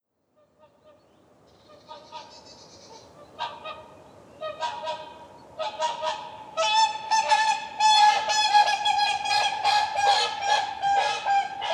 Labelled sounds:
Whooper Swan (Cygnus cygnus)
- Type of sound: call
- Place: Sönnerstgrundet, Umeå, Västerbottens län, Sweden
- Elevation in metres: 0
- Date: 2022-09-01 05:00